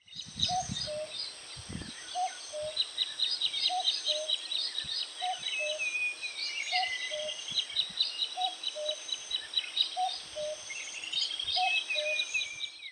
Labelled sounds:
Common Cuckoo (Cuculus canorus)
- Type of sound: song
- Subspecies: bakeri
- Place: Muang Nan Highlands (Buffalo farm area), Luang Prabang, Laos
- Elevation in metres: 1700
- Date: 2022-05-01 08:30